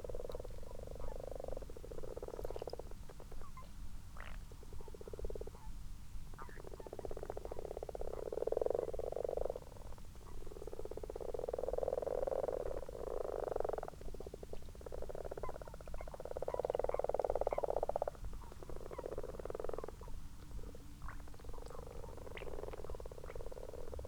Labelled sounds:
Common Frog (Rana temporaria)
- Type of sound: advertisement call